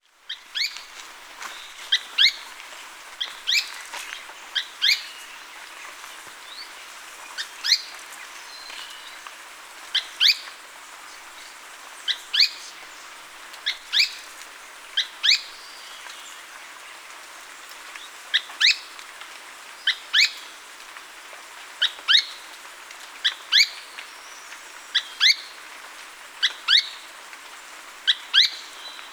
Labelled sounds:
Azara's Spinetail (Synallaxis azarae)
- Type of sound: song
- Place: Napo: 'Cabañas San Isidro', 1-2 km SW Cosanga, Ecuador
- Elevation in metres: 2100
- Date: 2024-03-09 17:52